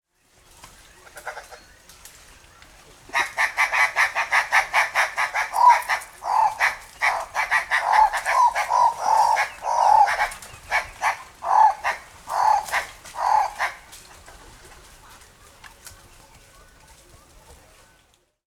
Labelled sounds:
Schalow's Turaco (Tauraco schalowi)
- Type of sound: call
- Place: Kafue National Park, Zambia
- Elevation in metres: 1100
- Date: 2023-08-24 08:00